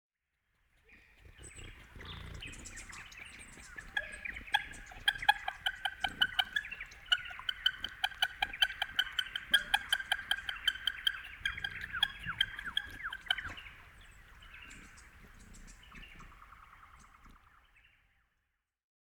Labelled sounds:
Eurasian Coot (Fulica atra)
- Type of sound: call
- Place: Dunn's Swamp, Wollemi National Park, New South Wales, Australia
- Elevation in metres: 650
- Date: 2020-06-30 07:00